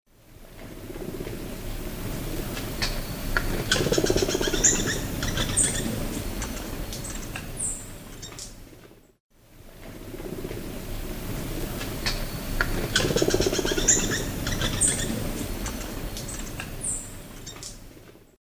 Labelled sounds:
Yellow-vented Woodpecker (Veniliornis dignus)
- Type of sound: call
- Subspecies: dignus
- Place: Esmeraldas: San Vicente Alto, Cordillera de Lachas, Cotacachi-Cayapas Ecological Reserve, Ecuador
- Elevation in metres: 1750